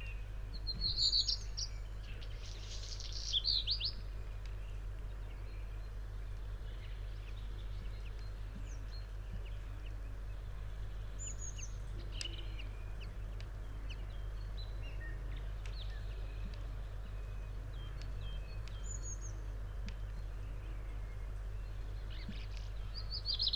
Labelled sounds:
Black Redstart (Phoenicurus ochruros)
- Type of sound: song